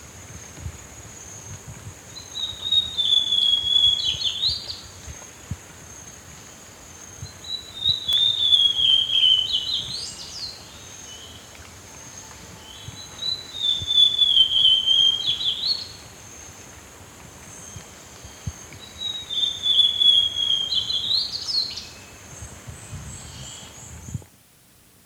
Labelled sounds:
Amazonian Grosbeak (Cyanoloxia rothschildii)
- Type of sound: song